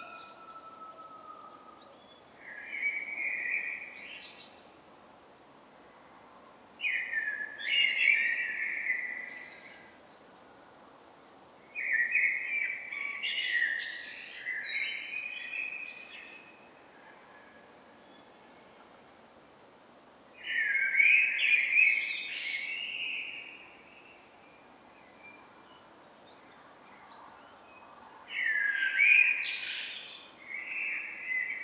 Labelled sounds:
Common Blackbird (Turdus merula)